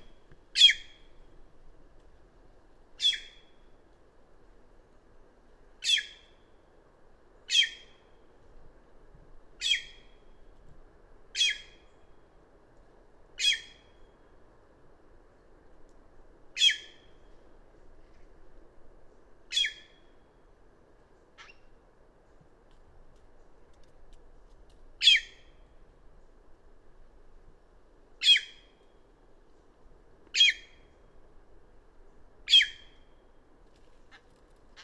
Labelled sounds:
Unicolored Jay (Aphelocoma unicolor)
- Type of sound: call
- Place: Mexico, Oaxaca, Road 175 Km 90- 80
- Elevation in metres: 2600
- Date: 2017-01-17 14:00